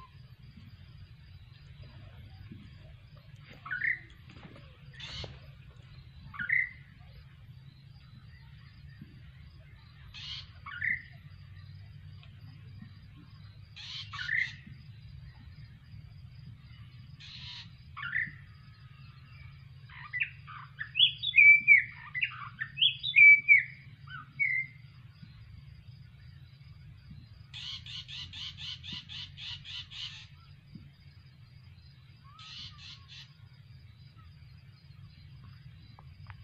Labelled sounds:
Spotted Palm Thrush (Cichladusa guttata)